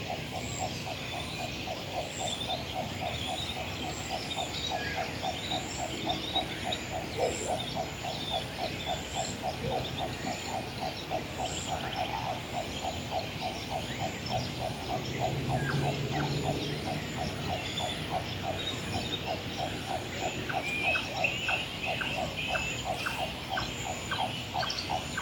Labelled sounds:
Large-tailed Nightjar (Caprimulgus macrurus)
- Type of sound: call, song
- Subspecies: schlegelii
- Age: adult
- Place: Charles Darwin University, Darwin Municipality, Northern Territory, Australia
- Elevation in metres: 10
- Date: 2021-05-10 06:31
- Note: low pitched pulsating wok-wok call; typical tok-tok song from another individual begins towards end